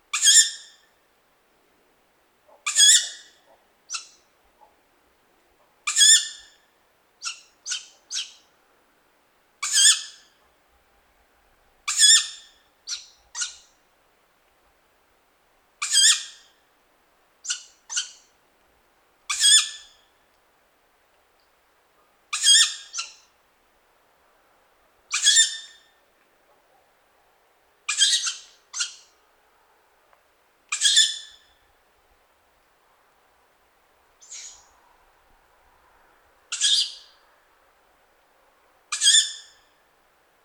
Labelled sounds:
Tawny Owl (Strix aluco)